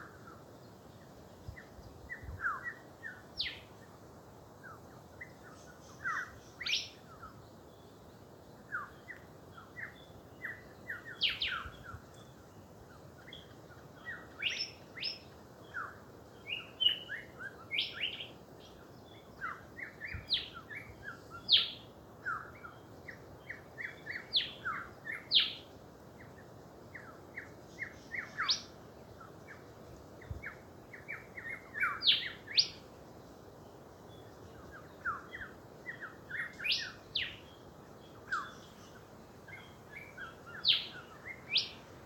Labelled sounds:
Mangrove Golden Whistler (Pachycephala melanura)
- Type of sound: dawn song